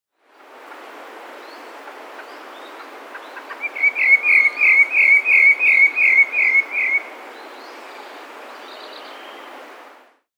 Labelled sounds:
Rufous-bellied Thrush (Turdus rufiventris)
- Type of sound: call
- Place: Refugio Los Volcanes, Bolivia
- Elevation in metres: 1100
- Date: 2016-09-06 06:00
- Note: Natural call (after having been singing) from a bird about 7m up in tree along border of lodge clearing at dawn